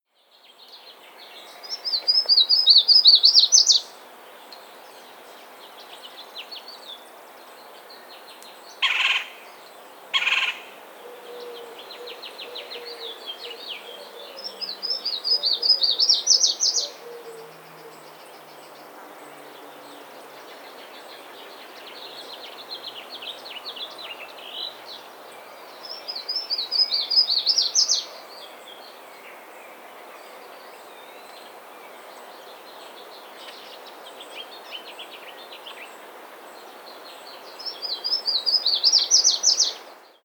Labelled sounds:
Yellow-throated Warbler (Setophaga dominica)
- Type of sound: song
- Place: Texas: Kinney County; 26.1 km NE Brackettville, Miguel Canyon, United States
- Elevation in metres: 415
- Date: 2015-05-06 09:00
- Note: sparse oak forest; Field Number: TX2015 JRS 20